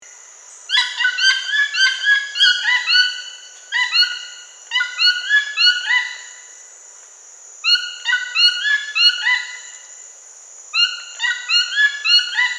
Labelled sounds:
White-throated Toucan (Ramphastos tucanus)
- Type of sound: song
- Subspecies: tucanus
- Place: 5km west of San Isidro, Bolivar, Venezuela
- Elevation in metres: 170
- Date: 2008-07-08 06:30